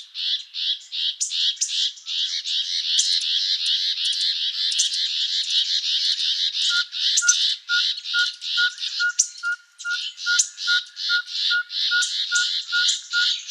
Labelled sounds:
Colima Pygmy Owl (Glaucidium palmarum)
- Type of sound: song